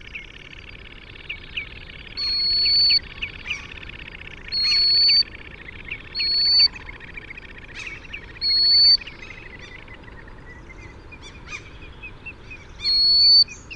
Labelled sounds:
Common Sandpiper (Actitis hypoleucos)